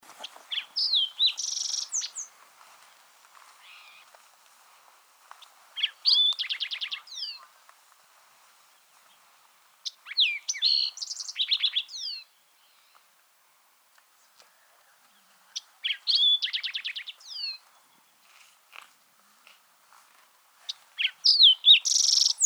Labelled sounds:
Green-tailed Towhee (Pipilo chlorurus)
- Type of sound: song
- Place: Black Canyon of the Gunnison River, Gunnison Co, CO, United States
- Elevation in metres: 2550
- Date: 2012-04-20 07:55
- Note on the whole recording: Response to playback from a bird perched about 3m up on top of leafless Quercus gambelli on top of rise